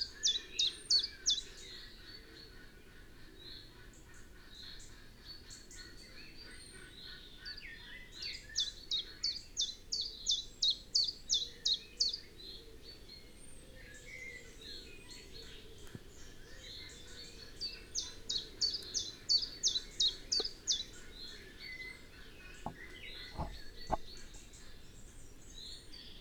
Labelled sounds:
Common Chiffchaff (Phylloscopus collybita)
- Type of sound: song